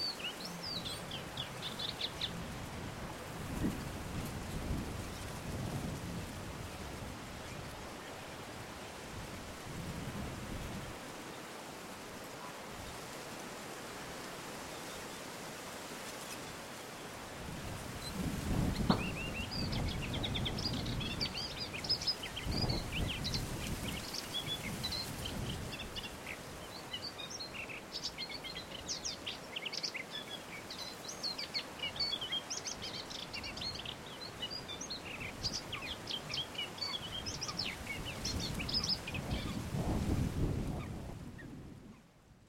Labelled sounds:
Moustached Warbler (Acrocephalus melanopogon)
- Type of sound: song